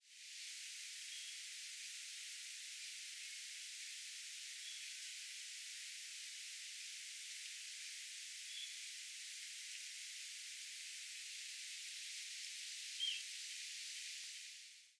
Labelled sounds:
Little Ringed Plover (Charadrius dubius)
- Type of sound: flight call
- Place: tuin Guus, Laplacestraat Amsterdam, Netherlands
- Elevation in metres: 0
- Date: 2019-07-03 02:48